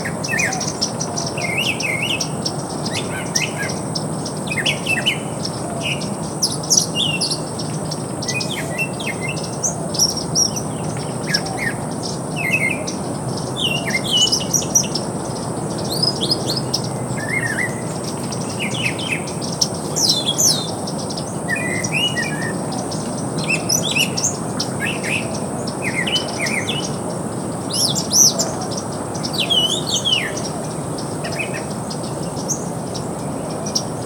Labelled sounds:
Brown Thrasher (Toxostoma rufum)
- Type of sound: song